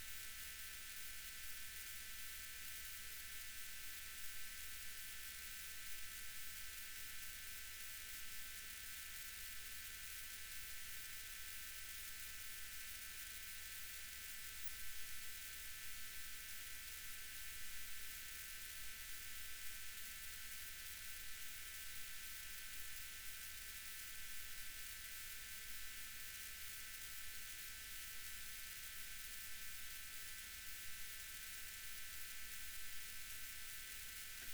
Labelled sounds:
Odontura glabricauda
- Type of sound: calling song